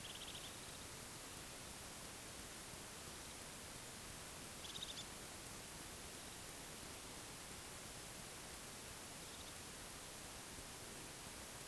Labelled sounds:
European Crested Tit (Lophophanes cristatus)
- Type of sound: song